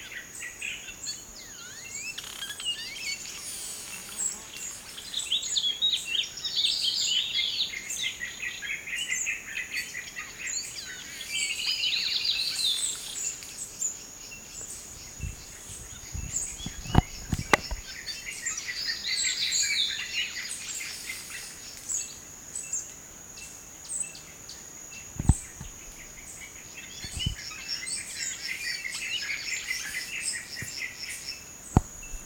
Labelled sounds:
Crested Malimbe (Malimbus malimbicus)